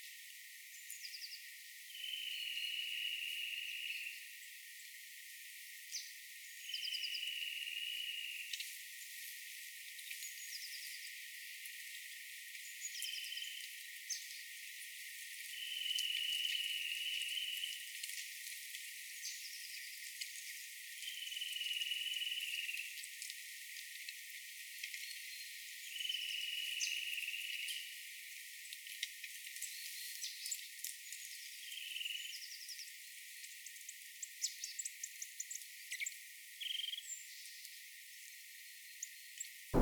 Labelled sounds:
Eurasian Nuthatch (Sitta europaea)
- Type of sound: song